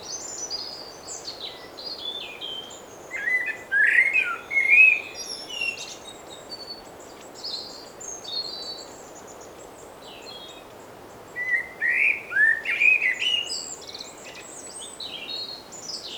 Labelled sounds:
Common Blackbird (Turdus merula)
- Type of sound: song